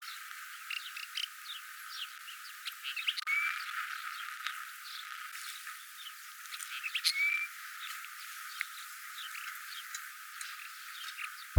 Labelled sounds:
Desert Finch (Rhodospiza obsoleta)
- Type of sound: call, song
- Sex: male
- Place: Aral District, Kyzylorda Province, Kazakhstan
- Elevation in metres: 50
- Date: 2014-04-29 11:30